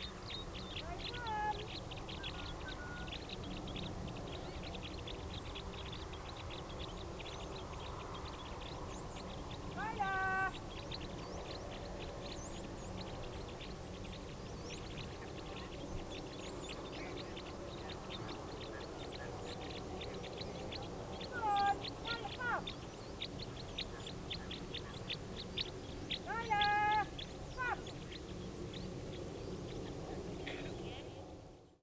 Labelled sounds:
Red Crossbill (Loxia curvirostra)
- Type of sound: flight call